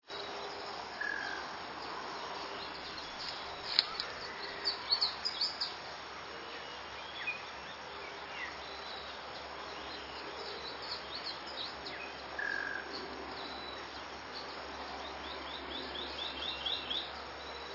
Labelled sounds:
Slaty-headed Tody-Flycatcher (Poecilotriccus sylvia)
- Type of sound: call
- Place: Finca Ecoturística San Javier, vereda Chucuni, Ibagué, Tolima, Colombia
- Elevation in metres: 700
- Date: 2021-07-16 10:39